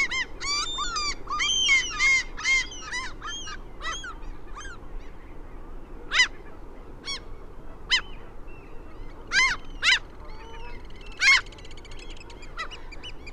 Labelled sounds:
Common Gull (Larus canus)